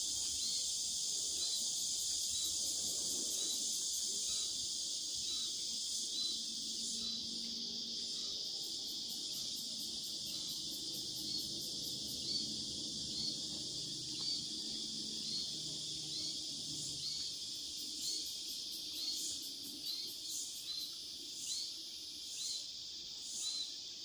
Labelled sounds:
Glossy Black Cockatoo (Calyptorhynchus lathami)
- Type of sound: begging call